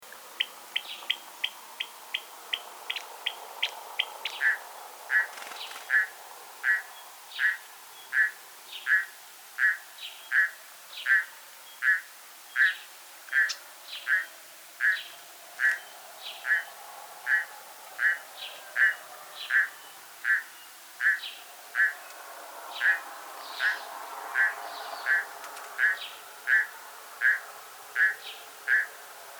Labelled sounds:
Pririt Batis (Batis pririt)
- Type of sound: song
- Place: R358 North of Pofadder, South Africa
- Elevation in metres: 700
- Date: 2019-10-26 05:52